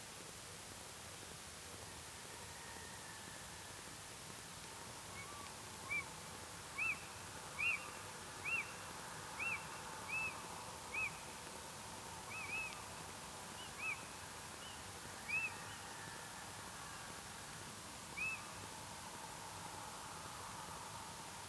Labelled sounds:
Little Owl (Athene noctua)